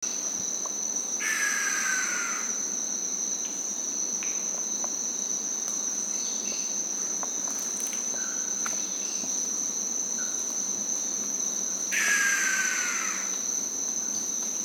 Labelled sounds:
Golden-green Woodpecker (Piculus chrysochloros)
- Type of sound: call
- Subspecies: polyzonus
- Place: RPPN Estação Veracel, Porto Seguro-BA, Bahia, Brazil
- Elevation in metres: 80
- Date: 2019-07-14 05:30
- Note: FCF 2717